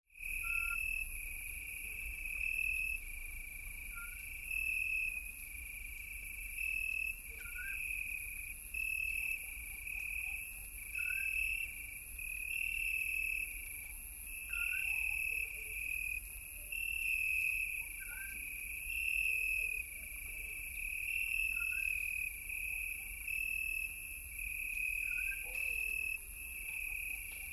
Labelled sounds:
Eurasian Scops Owl (Otus scops)
- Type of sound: song
- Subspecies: scops
- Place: Kiskunhalas, Kiskunhalas District, Bács-Kiskun, Hungary
- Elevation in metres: 130
- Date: 2020-08-16 00:00